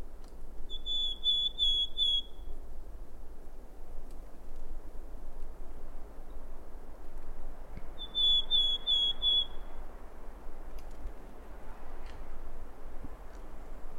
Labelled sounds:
Willow Tit (Poecile montanus)
- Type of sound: song